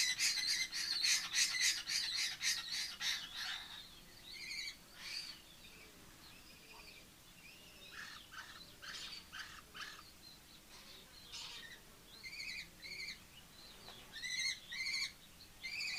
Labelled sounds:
Lesser Kestrel (Falco naumanni)